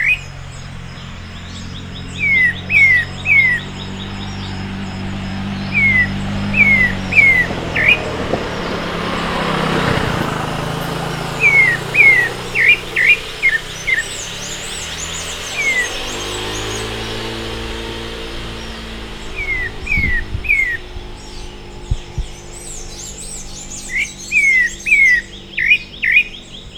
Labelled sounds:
Pale-breasted Thrush (Turdus leucomelas)
- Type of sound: song